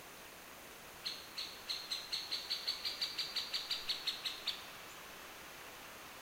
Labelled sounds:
Great Spotted Woodpecker (Dendrocopos major)
- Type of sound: alarm call
- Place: Dubrava, Brescki rajon, Brest Region, Belarus
- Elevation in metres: 160
- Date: 2021-09-29 09:51
- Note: I think it's Great Spotted Woodpecker. Am I right?